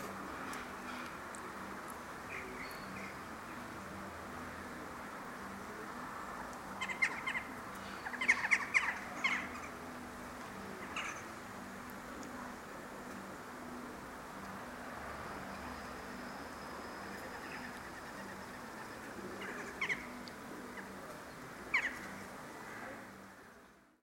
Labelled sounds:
Western Jackdaw (Coloeus monedula)
- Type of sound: call